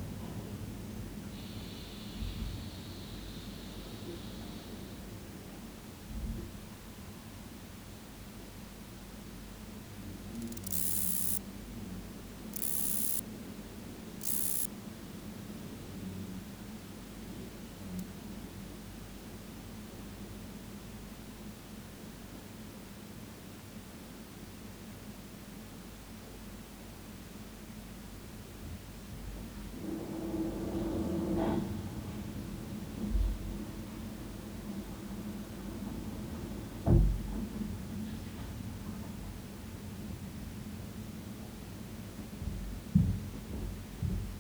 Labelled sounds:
Ctenodecticus ramburi
- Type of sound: calling song